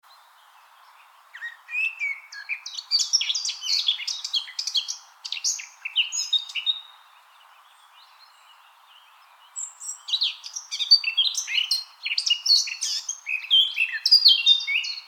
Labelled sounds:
Eurasian Blackcap (Sylvia atricapilla)
- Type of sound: song
- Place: Augsburg, Stadtwald, Hundszwing-Geräumt, Germany
- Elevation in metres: 510
- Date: 2011-07-06